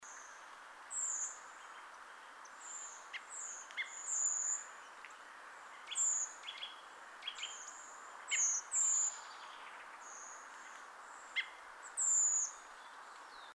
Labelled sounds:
Redwing (Turdus iliacus)
- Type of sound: flight call
- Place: Northaw, Herts, United Kingdom
- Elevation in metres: 120
- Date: 2016-12-14 09:00